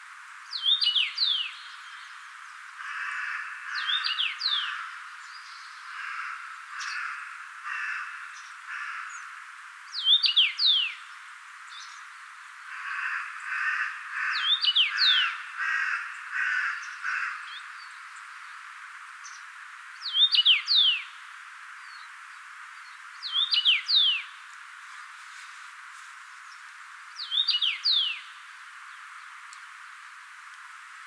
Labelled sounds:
Common Rosefinch (Carpodacus erythrinus)
- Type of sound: song